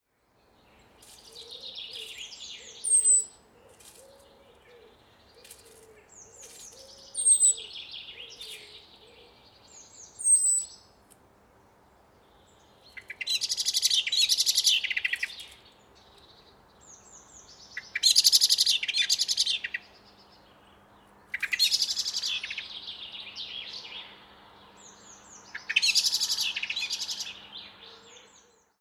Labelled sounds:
Common Blackbird (Turdus merula)
- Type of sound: call
- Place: Baggböle, Umeå, Västerbottens län, Sweden
- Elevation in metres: 10
- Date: 2020-04-07 08:00